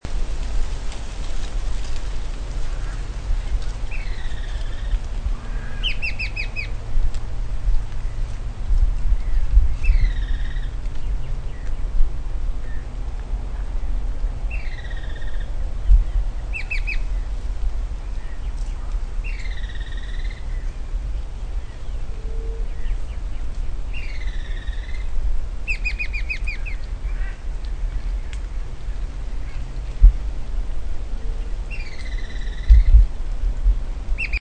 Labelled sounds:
Caatinga Antwren (Herpsilochmus sellowi)
- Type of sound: call
- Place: Left bank Tocantins river, Porto Nacional - TO, Brazil
- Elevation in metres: 266
- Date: 2012-09-25 07:10
- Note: Submitted to AO 2012. Recorded in White land forest (campinarana)